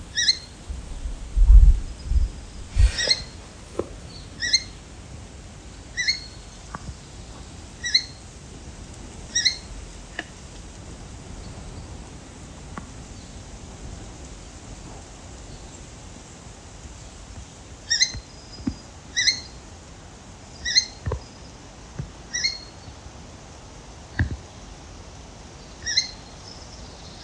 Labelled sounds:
Shikra (Accipiter badius)
- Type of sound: call
- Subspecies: polyzonoides
- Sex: male
- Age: adult
- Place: Thembisile Hani Local Municipality (near Die Bron Vakansiedorp), Nkangala, Mpumalanga, South Africa
- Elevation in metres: 1200
- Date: 2020-08-23 11:15